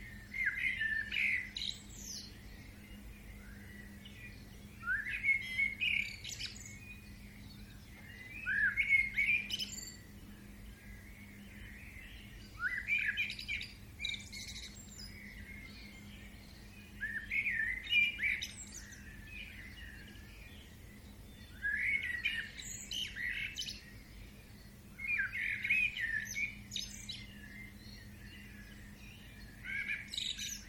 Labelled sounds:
Common Blackbird (Turdus merula)
- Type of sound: song